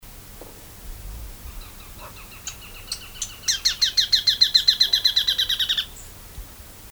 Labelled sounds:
Silvery-throated Spinetail (Synallaxis subpudica)
- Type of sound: song
- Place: Villa de Leyva (Nido Verde), Boyaca, Colombia
- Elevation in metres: 2000
- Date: 2002-06-09 16:30